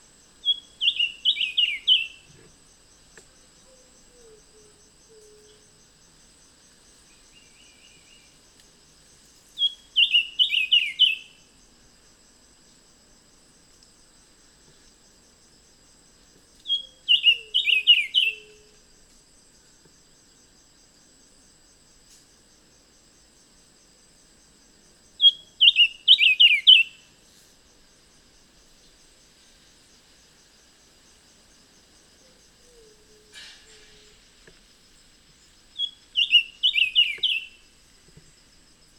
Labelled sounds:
Rose-throated Tanager (Piranga roseogularis)
- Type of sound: song
- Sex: male
- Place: Chemuyil predio el venado Tulum, Quintana Roo, Mexico
- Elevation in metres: 10
- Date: 2019-05-02 17:30